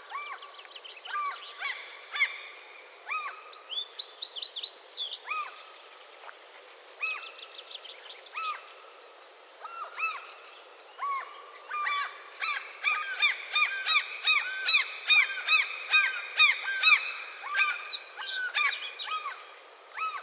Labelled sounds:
Common Gull (Larus canus)